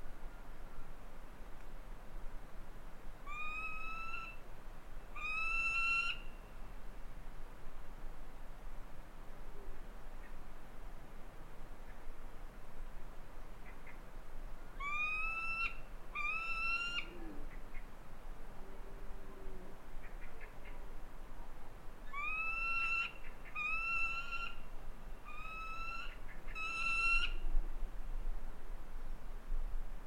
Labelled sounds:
Peregrine Falcon (Falco peregrinus)
- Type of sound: call